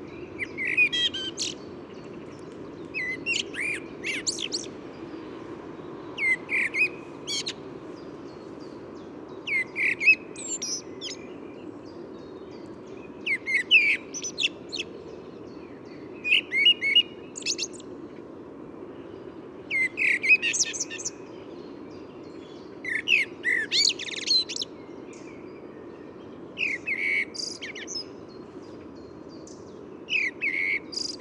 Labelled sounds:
Common Blackbird (Turdus merula)
- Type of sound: song